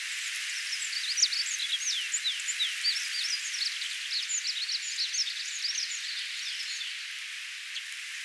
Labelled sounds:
Olive-backed Pipit (Anthus hodgsoni)
- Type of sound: song
- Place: Baikal Ringing Station, Tankhoy, Irkutsk, Russian Federation
- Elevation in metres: 440
- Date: 2018-06-06 06:29